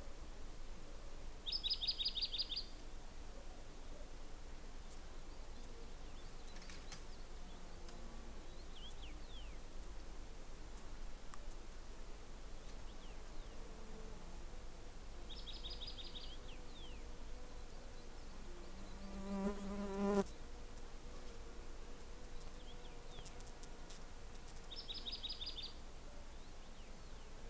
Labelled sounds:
Dusky Warbler (Phylloscopus fuscatus)
- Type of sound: song